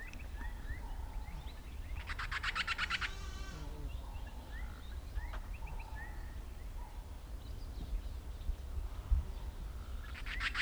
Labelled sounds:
Red-throated Wryneck (Jynx ruficollis)
- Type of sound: song